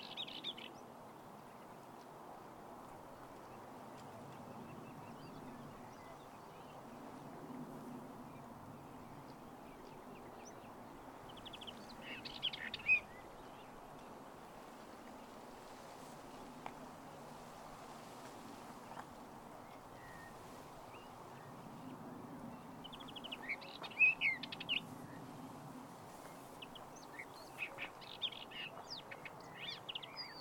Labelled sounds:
Western Orphean Warbler (Curruca hortensis)
- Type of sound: song